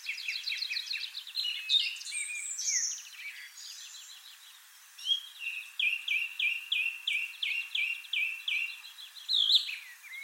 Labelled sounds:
Song Thrush (Turdus philomelos)